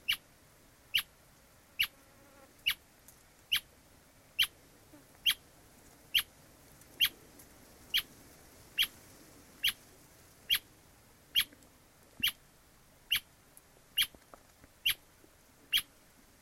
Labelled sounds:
Brasilia Tapaculo (Scytalopus novacapitalis)
- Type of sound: song